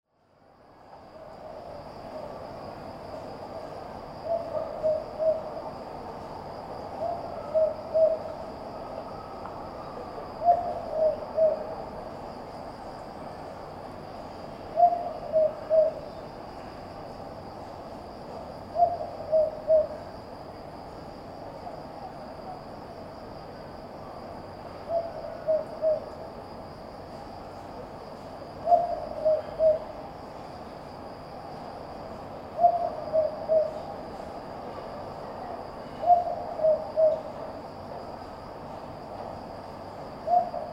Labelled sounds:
Spotted Dove (Spilopelia chinensis)
- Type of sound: song
- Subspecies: chinensis
- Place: Tianlin Community, Shanghai, China
- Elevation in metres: 10
- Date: 2022-09-14 10:12
- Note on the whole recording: Sony PCM-D10 as a birdsong monitor unusual 3-note phrases